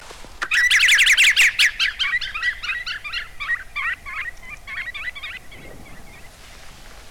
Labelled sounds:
Rufous-bellied Seedsnipe (Attagis gayi)
- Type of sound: call
- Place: Papallacta pass, Pichincha, Ecuador
- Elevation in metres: 3000
- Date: 2006-02-12 10:00
- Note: ID certainty 100%. Calls when flushed. (Archiv. tape 191 side A track 22 seq. A)